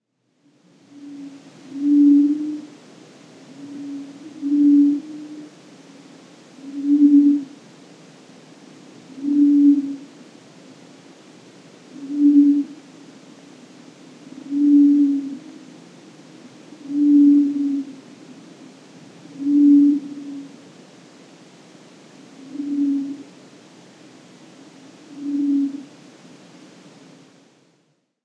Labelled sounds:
Common Bronzewing (Phaps chalcoptera)
- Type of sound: song
- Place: Llanarth, Charters Towers Regional, Queensland, Australia
- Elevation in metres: 200
- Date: 2018-08-24 06:30